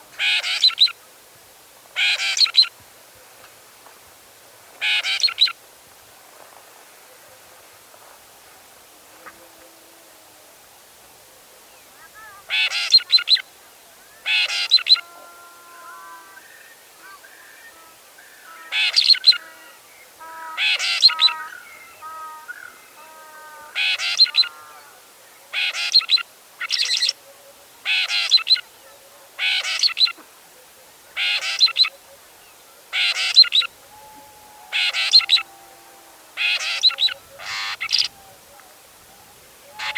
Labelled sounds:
Somali Fiscal (Lanius somalicus)
- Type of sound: song